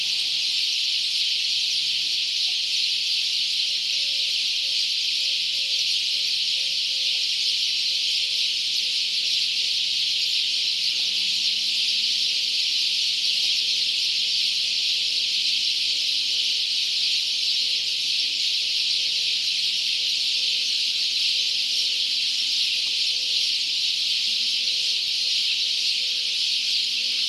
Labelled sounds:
Spanish Sparrow (Passer hispaniolensis)
- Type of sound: call
- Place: Campiña Sur (near Llera), Badajoz, Extremadura, Spain
- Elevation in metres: 380
- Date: 2020-05-24 09:00
- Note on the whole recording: Huge flock including juveniles. Normalized -6db